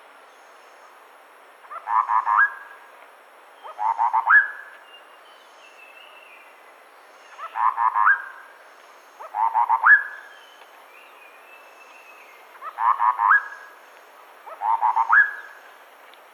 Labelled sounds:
White-browed Scimitar Babbler (Pomatorhinus schisticeps)